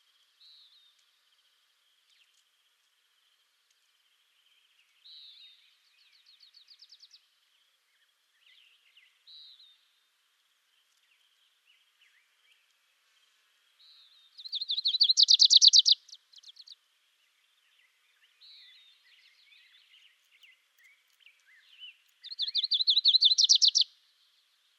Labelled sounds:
Grace's Warbler (Setophaga graciae)
- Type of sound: song